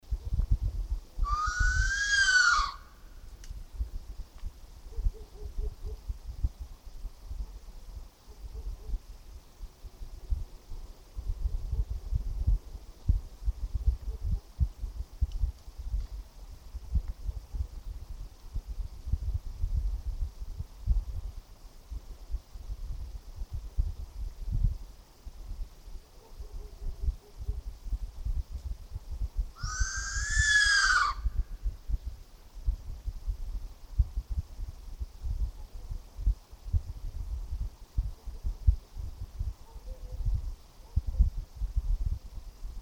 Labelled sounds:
Brown Wood Owl (Strix leptogrammica)
- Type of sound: call
- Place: Sattal Road, Nainital, Uttarakhand, India
- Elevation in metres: 1400
- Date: 2016-12-12 04:11
- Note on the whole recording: The Bird called for a long time every 30 seconds or so. I have many longer recordings of this bird from the same location on other days also. If anyone is interested